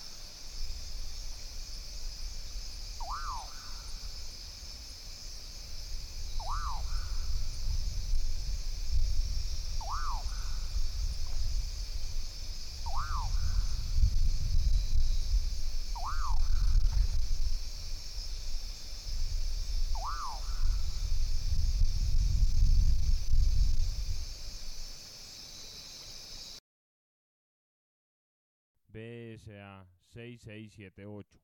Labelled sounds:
Pauraque (Nyctidromus albicollis)